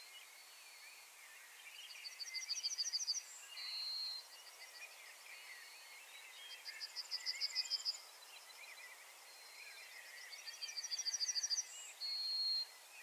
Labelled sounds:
Yellowhammer (Emberiza citrinella)
- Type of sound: song